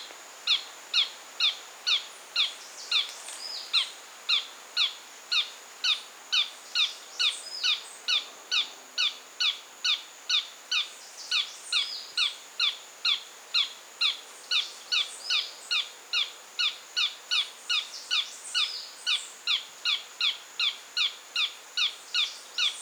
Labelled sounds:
Saffron-crested Tyrant-Manakin (Neopelma chrysocephalum)
- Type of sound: call